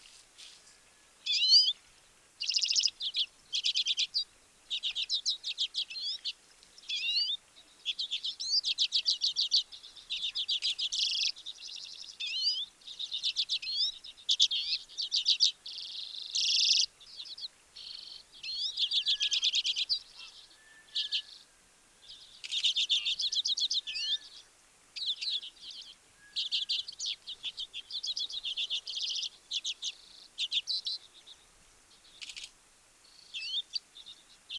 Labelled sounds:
Arctic Redpoll (Acanthis hornemanni)
- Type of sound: song